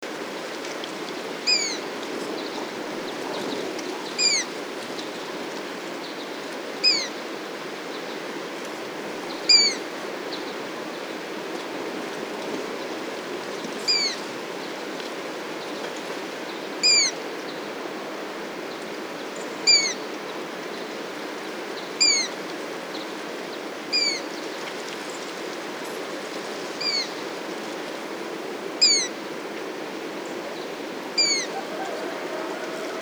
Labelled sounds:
Ochre-browed Thistletail (Asthenes coryi)
- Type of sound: call
- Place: Rangel, Mérida, Venezuela
- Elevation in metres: 3500
- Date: 2009-02-15 09:00